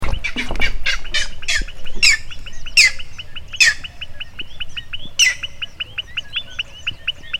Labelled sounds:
Green Heron (Butorides virescens)
- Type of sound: call
- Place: Laguna Cartagena WR, Lajas, Puerto Rico
- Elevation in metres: 10
- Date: 2014-03-08 17:22
- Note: Series of skyow calls. Habitat is wetland reserve amid dry tropical forest/agricultural area